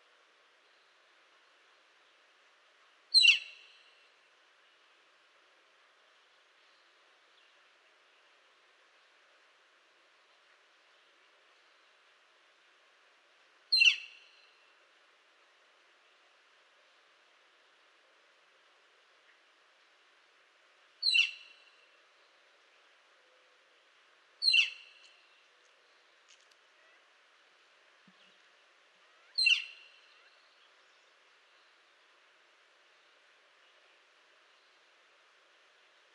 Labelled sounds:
Northern Flicker (Colaptes auratus)